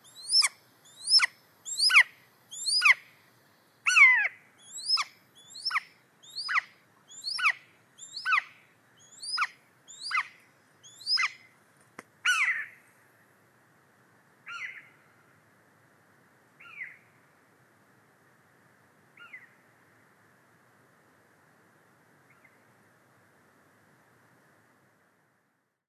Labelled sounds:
Common Buzzard (Buteo buteo)
- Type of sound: call